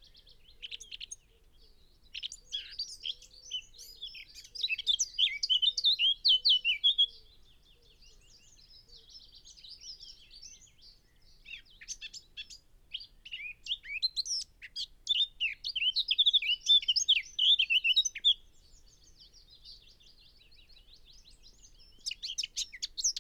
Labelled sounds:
Eurasian Blackcap (Sylvia atricapilla)
- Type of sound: song